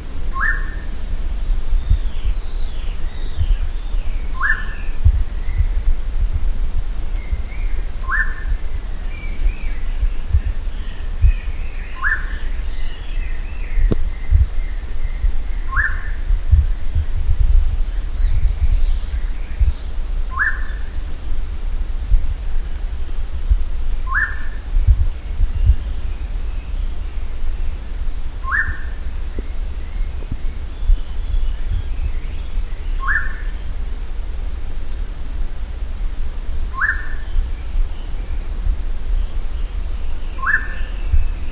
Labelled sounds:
Grey-sided Scimitar Babbler (Erythrogenys swinhoei)
- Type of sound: song
- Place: Fujian province, Dai Yun Shan, China
- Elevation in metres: 1000
- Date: 2010-05-16